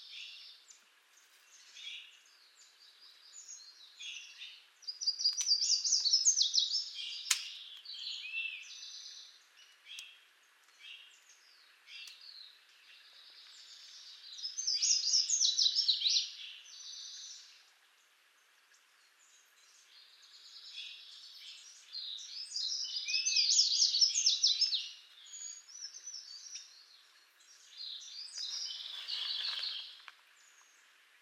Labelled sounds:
Red-faced Warbler (Cardellina rubrifrons)
- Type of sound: song